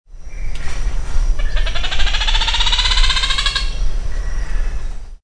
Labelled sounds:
Peruvian Recurvebill (Syndactyla ucayalae)
- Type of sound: song
- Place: Pantiacolla Lodge, Manu, Madre de Dios, Peru
- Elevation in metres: 450
- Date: 2010-08-04 06:40
- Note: After playback. 1 bout only